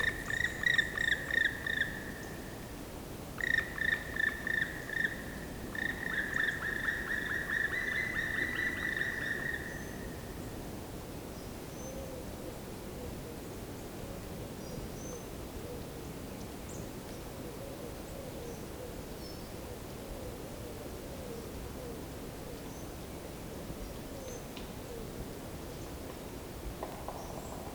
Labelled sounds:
Black Woodpecker (Dryocopus martius)
- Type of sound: call, flight call, song
- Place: Naturpark Stromberg-Heuchelberg, Baden-Württemberg, Germany
- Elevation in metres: 400
- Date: 2017-03-03 15:20
- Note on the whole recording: Black Woodpecker in low flight over mixed forest, prompting a perched one to sing. Then both are calling back and forth, first from a distance, then closer together. Gender unknown (rivals? pair?)